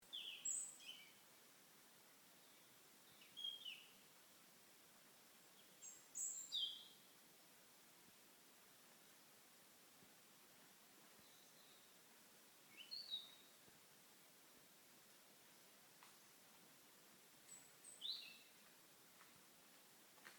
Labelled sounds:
European Robin (Erithacus rubecula)
- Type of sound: song
- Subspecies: superbus
- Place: Erjos, Tenerife, Canarias, Spain
- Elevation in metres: 1000
- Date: 2014-12-09 13:30